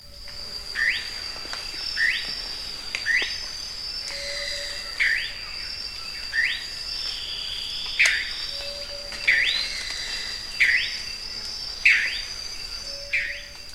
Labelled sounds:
Saturnine Antshrike (Thamnomanes saturninus)
- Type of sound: call
- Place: Rio Cristalino Jungle Lodge, Mato Grosso, Brazil
- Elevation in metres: 200
- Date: 2005-07-25 06:00